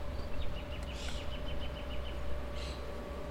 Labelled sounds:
Common Nightingale (Luscinia megarhynchos)
- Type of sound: call, subsong
- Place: Baix Camp (near Cambrils), Tarragona, Catalunya, Spain
- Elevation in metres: 0
- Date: 2020-06-13 11:30